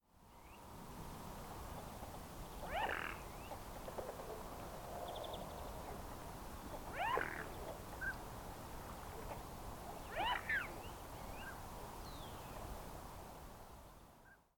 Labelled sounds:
Mute Swan (Cygnus olor)
- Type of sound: call
- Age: adult
- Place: Arrondissement de Fontenay-le-Comte (near Lairoux), Vendée, Pays de la Loire, France
- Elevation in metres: 0
- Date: 2022-02-25 11:30
- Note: On a flood-meadow